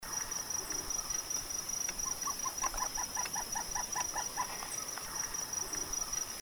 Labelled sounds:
Blue-crowned Trogon (Trogon curucui)
- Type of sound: call
- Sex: male
- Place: Pava Negra Nature Reserve - Florencia, Caquetá., Colombia
- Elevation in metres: 1400
- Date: 2020-10-10 16:30